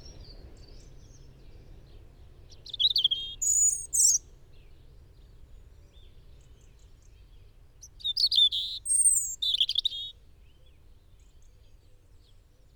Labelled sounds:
European Robin (Erithacus rubecula)
- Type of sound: song